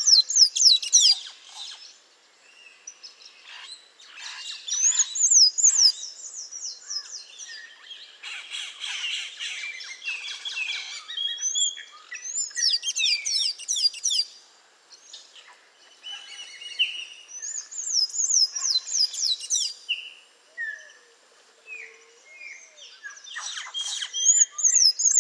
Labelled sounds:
Sayaca Tanager (Thraupis sayaca)
- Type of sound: song